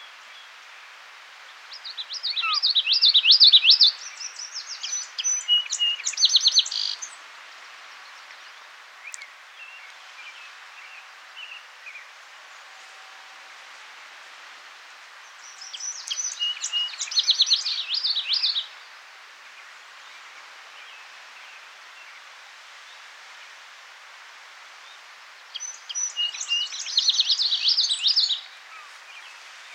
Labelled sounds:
Common Yellowthroat (Geothlypis trichas)
- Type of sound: song